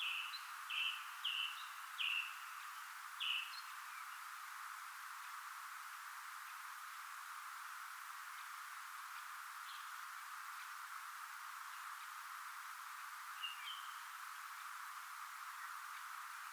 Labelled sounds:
Song Thrush (Turdus philomelos)
- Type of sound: song